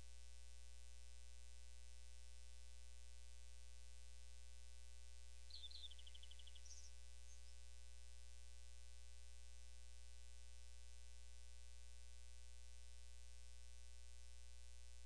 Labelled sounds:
Lincoln's Sparrow (Melospiza lincolnii)
- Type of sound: song